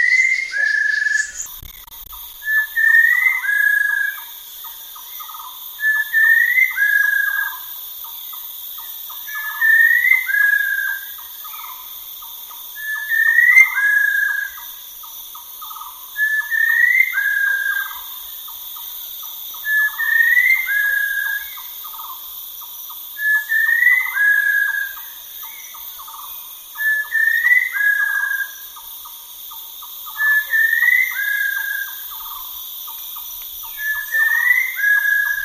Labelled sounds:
Large Wren-Babbler (Turdinus macrodactylus)
- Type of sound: song